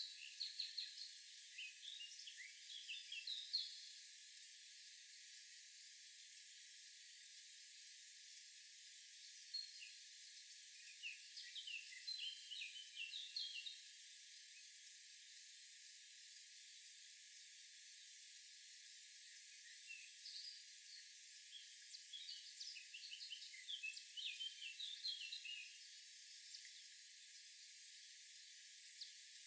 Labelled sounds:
Eurasian Blackcap (Sylvia atricapilla)
- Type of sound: song